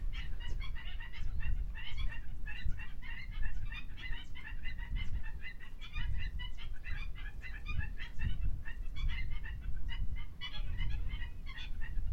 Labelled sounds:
Black-winged Stilt (Himantopus himantopus)
- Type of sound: call
- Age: adult
- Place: Vila Franca de Xira, Vila Franca de Xira, Lisbon, Portugal
- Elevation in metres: 0
- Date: 2020-03-04 11:00
- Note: Small group foraging. Some individuals copulating ( no at the record time)